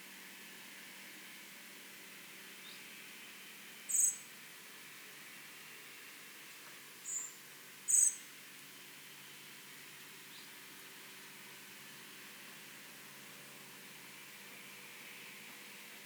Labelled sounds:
Common Blackbird (Turdus merula)